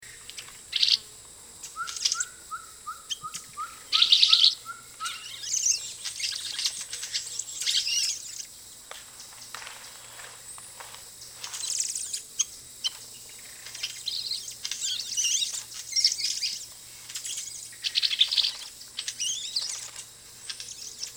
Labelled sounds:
Rufous-bellied Euphonia (Euphonia rufiventris)
- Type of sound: song
- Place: Yasuní Research Station, Parque Nacional Yasuní, Orellana, Ecuador
- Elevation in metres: 250
- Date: 2010-08-18 07:50